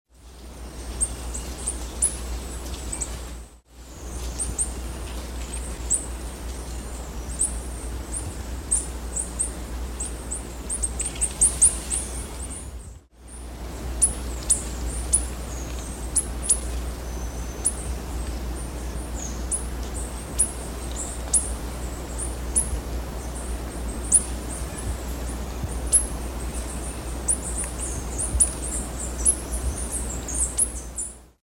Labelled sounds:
Blue-and-black Tanager (Tangara vassorii)
- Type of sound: call
- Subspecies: vassorii
- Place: Napo: upper Cordillera de los Huacamayos, Ecuador
- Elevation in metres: 2200